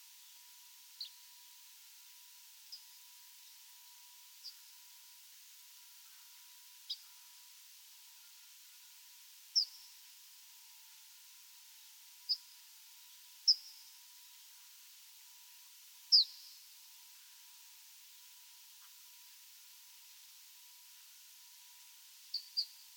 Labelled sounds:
Ortolan Bunting (Emberiza hortulana)
- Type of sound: nocturnal flight call